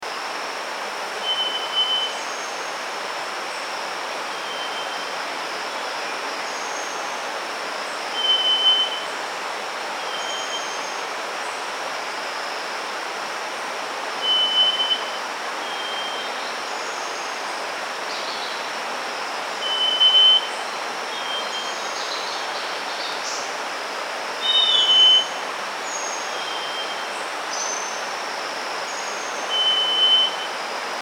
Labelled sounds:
Eyebrowed Wren-Babbler (Napothera epilepidota)
- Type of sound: call
- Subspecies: epilepidota
- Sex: male
- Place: Java, Cibodas NP, between the waterfall and Botanic Gardens, Indonesia
- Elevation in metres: 1300
- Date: 2012-11-06 10:32